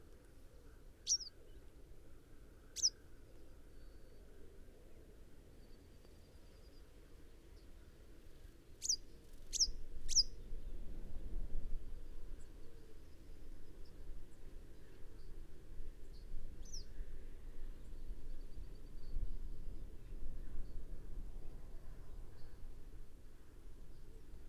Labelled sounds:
Western Yellow Wagtail (Motacilla flava)
- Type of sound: call, flight call
- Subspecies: flavissima
- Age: adult
- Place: Ryedale District (near West Lutton), North Yorkshire, England, United Kingdom
- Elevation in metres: 110
- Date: 2020-07-25 06:48